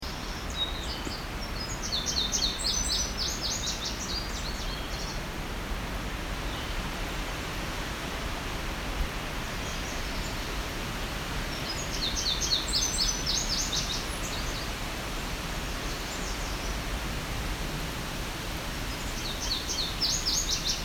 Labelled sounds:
Indigo Bunting (Passerina cyanea)
- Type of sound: song
- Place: New York (near Tuxedo Park), Orange County, New York, United States
- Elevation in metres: 320
- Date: 2017-06-20 13:15
- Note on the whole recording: Recorded on iPhone 7 via RODE record and amplified using GarageBand. Individual male only briefly seen, however sang for some time in lower branches of near by tree. Near marshy area which also hosted Eastern Bluebird, Yellow-throated Vireo, Red-winged Blackbird, and Baltimore Oriole